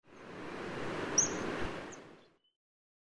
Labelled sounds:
Water Pipit (Anthus spinoletta)
- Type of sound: call
- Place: Vereiner Alm, Mittenwald, Garmisch-Partenkirchen, Upper Bavaria, Bavaria, Germany
- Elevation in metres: 1400
- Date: 2013-05-04 10:56